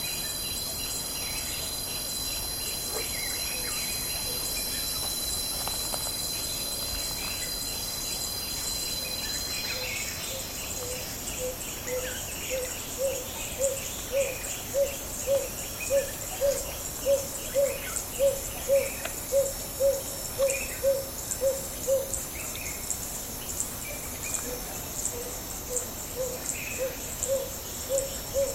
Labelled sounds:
Narina Trogon (Apaloderma narina)
- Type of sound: song